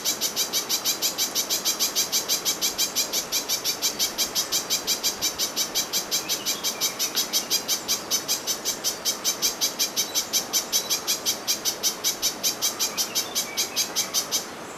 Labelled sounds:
Little Spiderhunter (Arachnothera longirostra)
- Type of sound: alarm call
- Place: Kakkadampoyil, Malappuram, Kerala, India
- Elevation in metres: 650
- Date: 2015-02-08 11:00